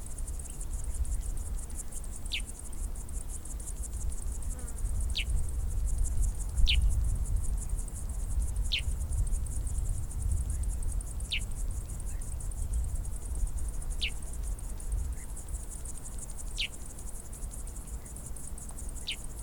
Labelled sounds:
Yellow-throated Sparrow (Gymnoris xanthocollis)